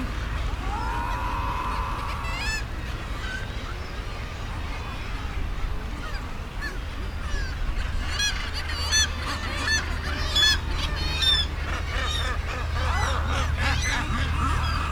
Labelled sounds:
Common Murre (Uria aalge)
- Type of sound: call